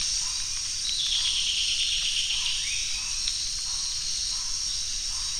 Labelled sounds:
Spix's Woodcreeper (Xiphorhynchus spixii)
- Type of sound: song
- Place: Rio Cristalino Jungle Lodge, Mato Grosso, Brazil
- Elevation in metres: 200
- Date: 2005-07-24 17:45
- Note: ID certainty 100%. (Archiv. tape 374 side B track 35 seq. B)